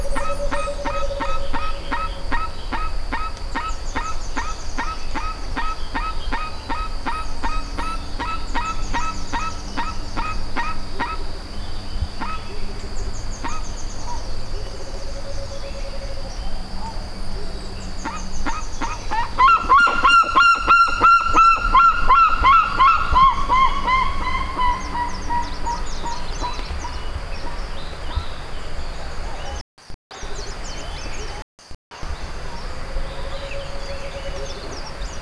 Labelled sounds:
Crested Guan (Penelope purpurascens)
- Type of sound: alarm call
- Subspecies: aequatorialis
- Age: adult
- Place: Distrito Metropolitano de Quito, Pichincha, Parroquia Nanegalito, Nueva Granada, Hacienda Los Yumbos, Ecuador
- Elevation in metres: 1600
- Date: 2024-01-06 06:01